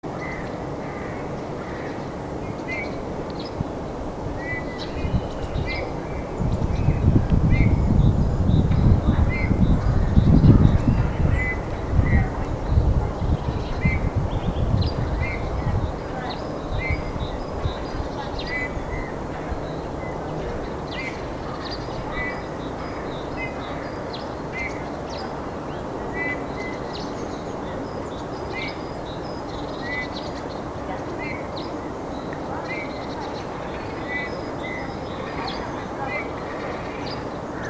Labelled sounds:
Eurasian Bullfinch (Pyrrhula pyrrhula)
- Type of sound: song
- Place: Cheboksary, Gorod Cheboksary, Chuvashia, Russian Federation
- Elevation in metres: 170
- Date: 2021-03-25 11:00